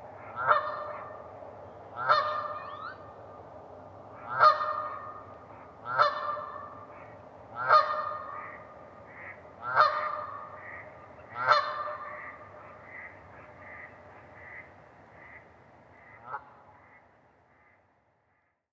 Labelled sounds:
Canada Goose (Branta canadensis)
- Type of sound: call